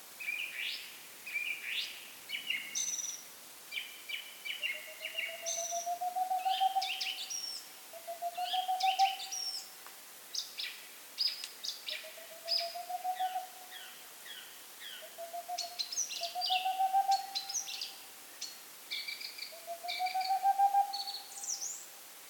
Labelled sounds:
Boreal Owl (Aegolius funereus)
- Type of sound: song